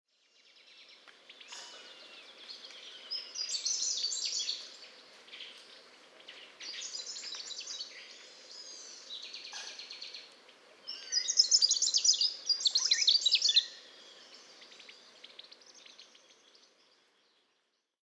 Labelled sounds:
Souimanga Sunbird (Cinnyris sovimanga)
- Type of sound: song
- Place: Toamasina Province; Andasibe-Mantadia National Park, Mantadia, Madagascar
- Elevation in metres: 950
- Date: 2015-10-27 11:27